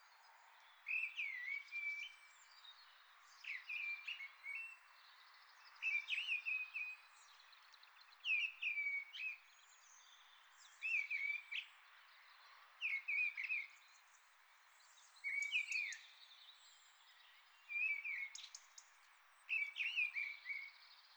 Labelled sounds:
Mistle Thrush (Turdus viscivorus)
- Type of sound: song